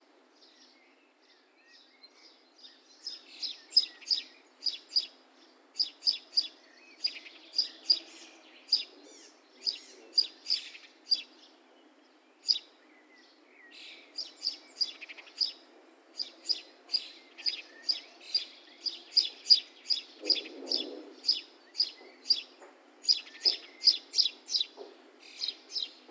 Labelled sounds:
House Sparrow (Passer domesticus)
- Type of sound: call, song
- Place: Bobingen / Schwettinger -in Bayern, Germany
- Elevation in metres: 516
- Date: 2021-05-16